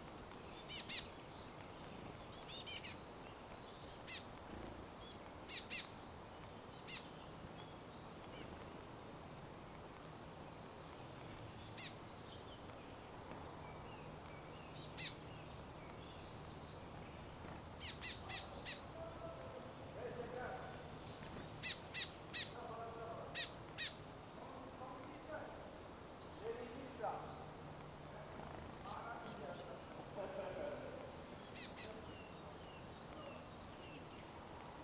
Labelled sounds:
Caspian Tit (Poecile hyrcanus)
- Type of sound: call